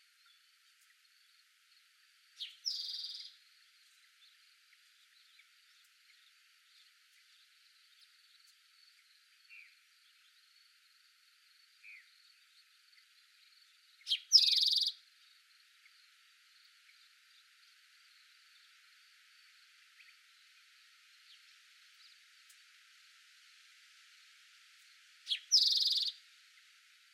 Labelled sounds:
Spotted Towhee (Pipilo maculatus)
- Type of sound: song